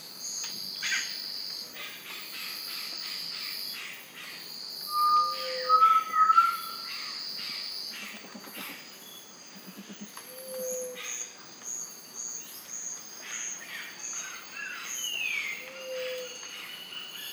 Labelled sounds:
Undulated Tinamou (Crypturellus undulatus)
- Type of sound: song